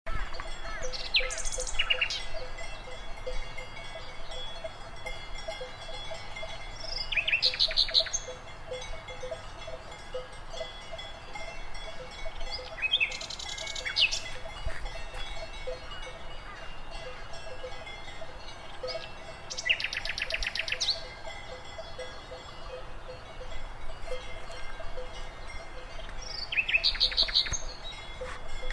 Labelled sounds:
Common Nightingale (Luscinia megarhynchos)
- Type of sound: song
- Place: Seedorf, Uri, Uri, Switzerland
- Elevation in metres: 440
- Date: 2015-05-16 10:30